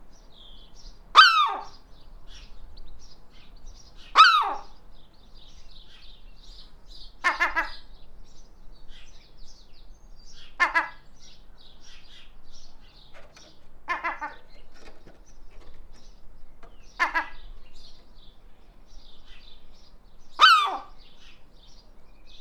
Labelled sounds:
European Herring Gull (Larus argentatus)
- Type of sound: alarm call, call
- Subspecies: argenteus
- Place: St Mary's (near Belmont), Isles of Scilly, England, United Kingdom
- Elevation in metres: 30
- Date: 2019-06-24 12:04
- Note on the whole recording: Bird calling from a rooftop nesting site. Recording entirely unedited except for cropping endpoint. Equipment: Sennheiser ME66 mic with Fostex FR2-LE recorder. Same as XC483098